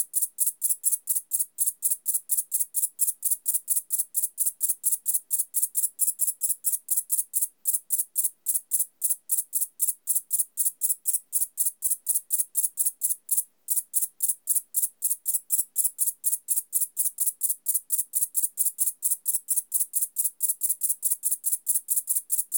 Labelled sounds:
Liara magna
- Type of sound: calling song